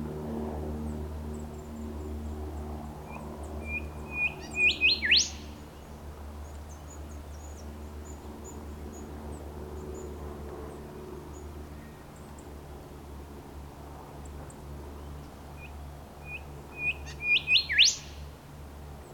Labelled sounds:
Crested Shriketit (Falcunculus frontatus)
- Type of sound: call